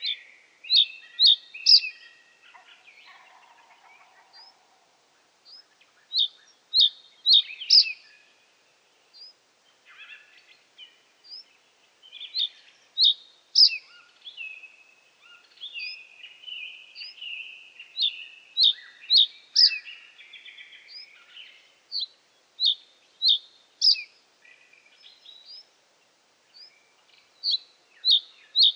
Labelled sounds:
Common Reed Bunting (Emberiza schoeniclus)
- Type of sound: song